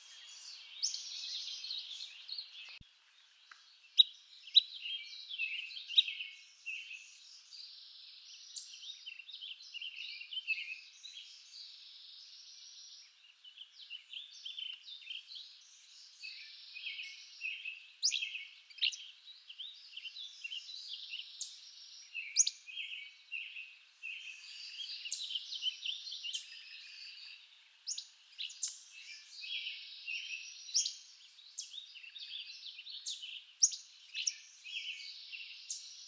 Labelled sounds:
Hammond's Flycatcher (Empidonax hammondii)